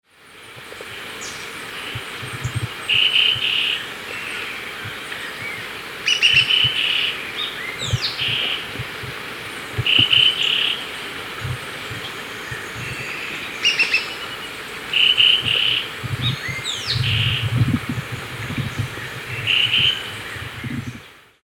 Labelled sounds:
Bronze-green Euphonia (Euphonia mesochrysa)
- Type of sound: song
- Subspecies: mesochrysa
- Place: Morona-Santiago: Macas-9 Octubre road, Ecuador
- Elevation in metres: 1620
- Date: 1997-01-27 07:30